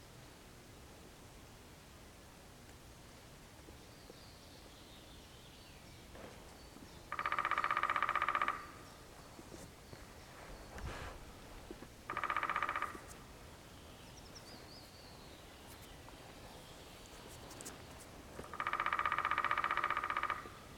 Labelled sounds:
Lesser Spotted Woodpecker (Dryobates minor)
- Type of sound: drumming